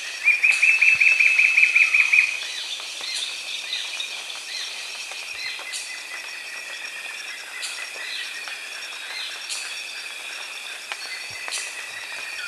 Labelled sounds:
East Amazonian Fire-eye (Pyriglena leuconota)